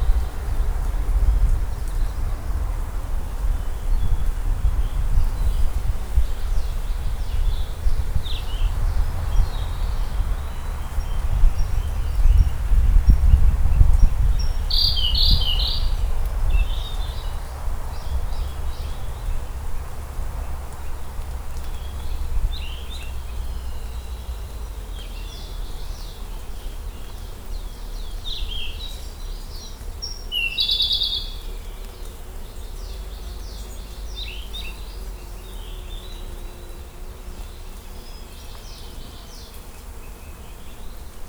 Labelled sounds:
Siberian Blue Robin (Larvivora cyane)
- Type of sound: song